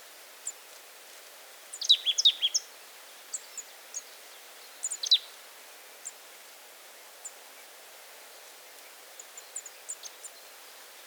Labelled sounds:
Marsh Tit (Poecile palustris)
- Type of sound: song